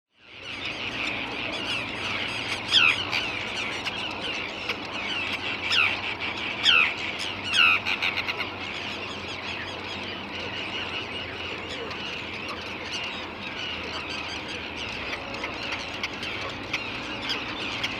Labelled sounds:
Forster's Tern (Sterna forsteri)
- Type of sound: call
- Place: Bolsa Chica Ecological Preserve, Huntington Beach, Orange County, California, United States
- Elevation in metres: 0
- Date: 2015-04-09 09:46
- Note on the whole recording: adult on top of post hoping to be fed, it often calls when other Forster's Terns fly near near tern colonies and many calling Elegant Terns and Forster's Terns in background same as bird in recordings XC302650 and XC302651